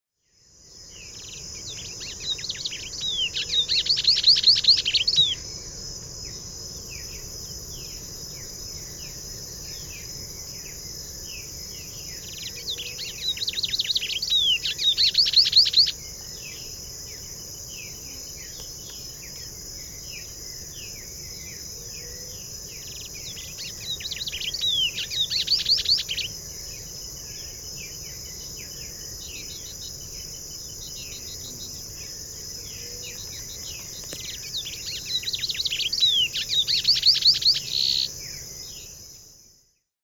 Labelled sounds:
Variable Seedeater (Sporophila corvina)
- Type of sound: song
- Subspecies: ophthalmica
- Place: Guayas: between 'Hostería Atamari' and main road, Ecuador
- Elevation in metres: 137